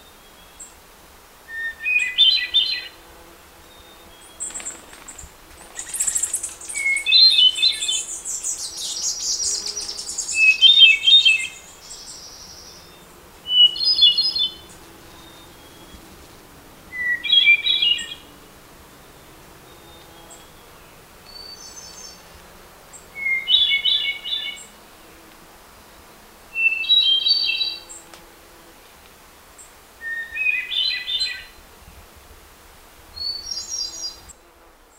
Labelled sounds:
Hermit Thrush (Catharus guttatus)
- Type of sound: song